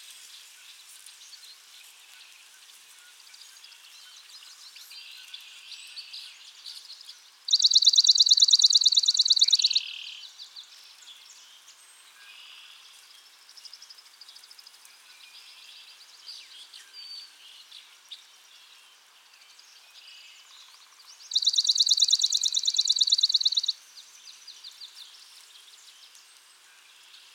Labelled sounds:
Swamp Sparrow (Melospiza georgiana)
- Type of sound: song